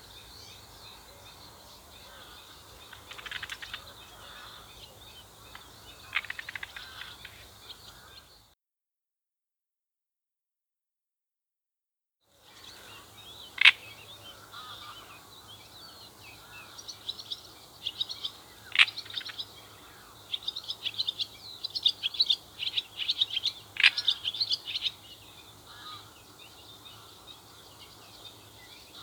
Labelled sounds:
Great Reed Warbler (Acrocephalus arundinaceus)
- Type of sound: song